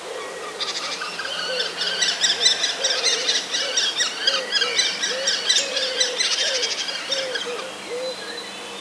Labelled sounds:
Common Kestrel (Falco tinnunculus)
- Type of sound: call
- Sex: female, male
- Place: Paslières, Puy-de-Dôme, Auvergne-Rhône-Alpes, France
- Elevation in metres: 400
- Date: 2021-04-30 19:00
- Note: Kestrel pair (Austremonius and Ermengard) mating. Equipment: Sennheiser ME67/K6 + Olympus LS-12 Distance: >20m Edits: -6dB HPF at 700Hz